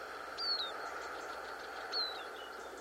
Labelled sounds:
Eurasian Siskin (Spinus spinus)
- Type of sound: flight call
- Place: Hyères, Var, Provence-Alpes-Côte d'Azur, France
- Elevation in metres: 0
- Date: 2017-11-02 07:30